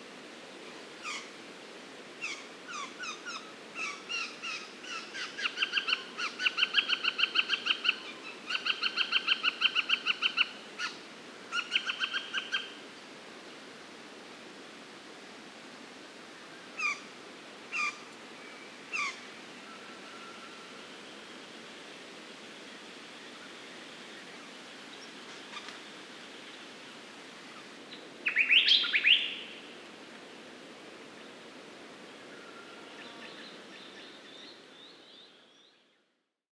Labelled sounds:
White-plumed Honeyeater (Ptilotula penicillata)